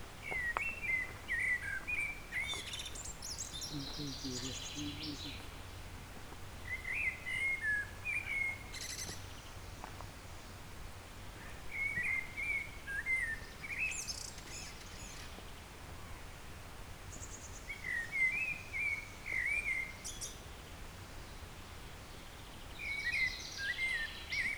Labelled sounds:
Common Blackbird (Turdus merula)
- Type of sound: song